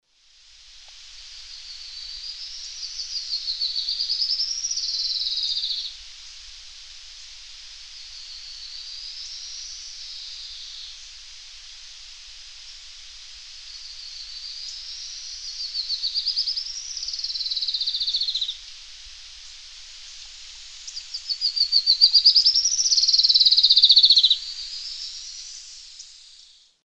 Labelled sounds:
Pale-legged Warbler (Myiothlypis signata)
- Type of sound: song
- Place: PN Calilegua, Ledesma, Jujuy, Argentina
- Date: 2007-04-04